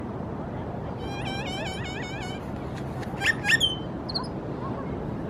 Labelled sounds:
Great-tailed Grackle (Quiscalus mexicanus)
- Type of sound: call
- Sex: male
- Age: adult
- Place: San Francisco Peninsula (near Pacifica), San Mateo County, California, United States
- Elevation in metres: 0
- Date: 2020-04-26 13:30